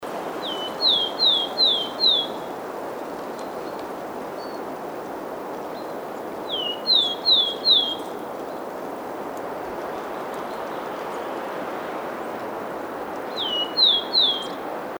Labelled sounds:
Willow Tit (Poecile montanus)
- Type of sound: song
- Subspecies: uralensis
- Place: Dzhukey, Kazakhstan
- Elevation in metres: 398
- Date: 2011-05-06 18:06